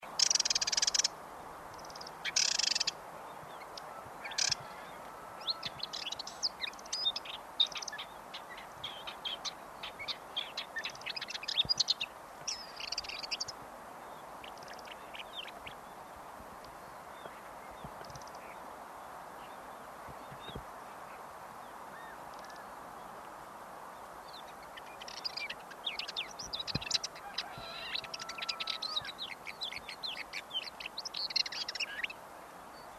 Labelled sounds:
Menetries's Warbler (Curruca mystacea)
- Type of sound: alarm call, song
- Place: Mazandaran Province, Iran
- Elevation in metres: -30
- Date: 2019-04-22 10:30